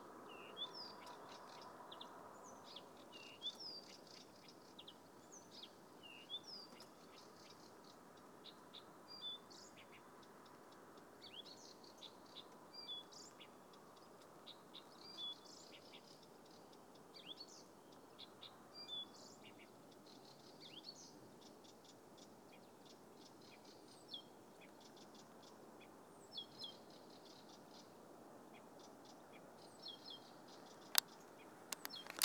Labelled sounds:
Blyth's Reed Warbler (Acrocephalus dumetorum)
- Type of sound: song